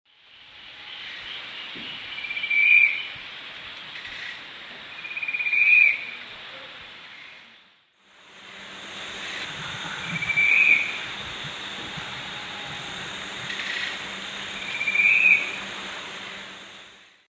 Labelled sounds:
Spot-winged Antshrike (Pygiptila stellaris)
- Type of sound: song
- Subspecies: maculipennis
- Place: Orellana: 'Tiputini Biodiversity Station', Ecuador
- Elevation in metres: 235
- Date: 2003-04-14 15:50